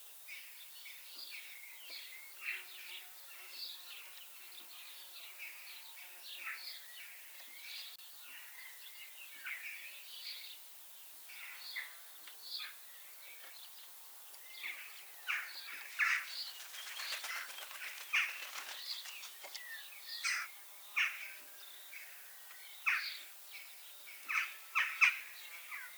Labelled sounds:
Western Jackdaw (Coloeus monedula)